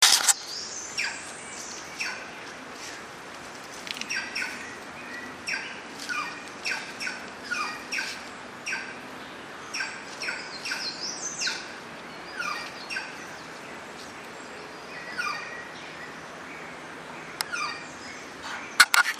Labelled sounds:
Plush-crested Jay (Cyanocorax chrysops)
- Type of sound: song
- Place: Francisco Beltrão, Parana, Brazil
- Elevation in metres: 550
- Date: 2011-09-15 08:30